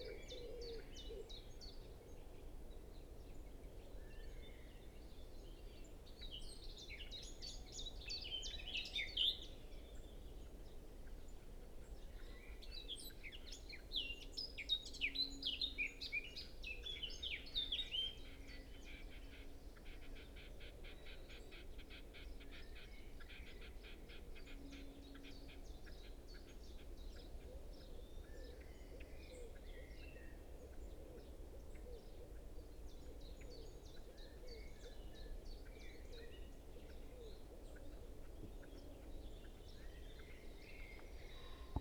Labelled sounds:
Eurasian Blackcap (Sylvia atricapilla)
- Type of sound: song